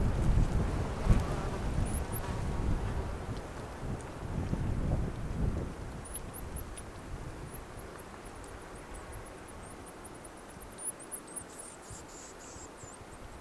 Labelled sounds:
New Zealand Rockwren (Xenicus gilviventris)